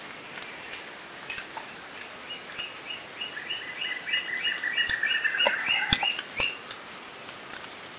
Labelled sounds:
Rusty-breasted Nunlet (Nonnula rubecula)
- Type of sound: song
- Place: Taquaral de Goiás, Taquaral de Goiás, Goiás, Brazil
- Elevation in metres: 750
- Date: 2021-12-17 5:37